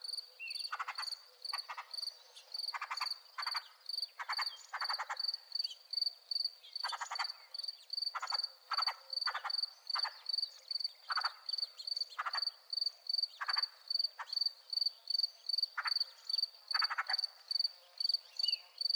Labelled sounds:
Curve-billed Thrasher (Toxostoma curvirostre)
- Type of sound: call